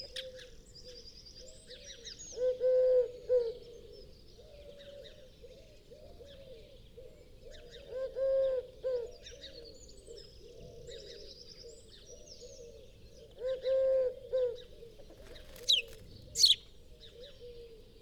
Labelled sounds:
Eurasian Collared Dove (Streptopelia decaocto)